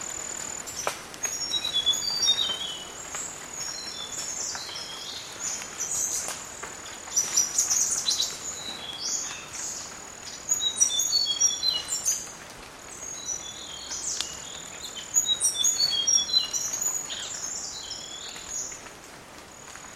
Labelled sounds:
Pale-chinned Blue Flycatcher (Cyornis poliogenys)
- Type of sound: song
- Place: Borajan WLS, Near Tinsukia, Assam, India
- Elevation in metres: 130
- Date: 2014-04-28 05:00